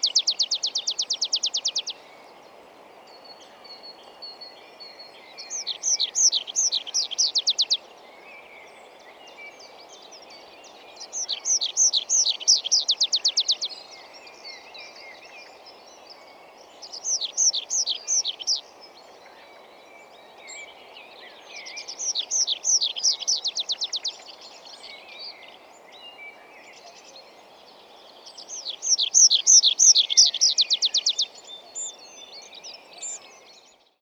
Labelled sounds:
Tree Pipit (Anthus trivialis)
- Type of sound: song